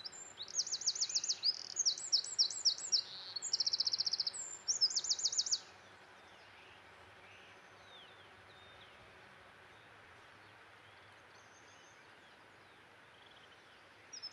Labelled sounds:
Eurasian Wren (Troglodytes troglodytes)
- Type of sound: song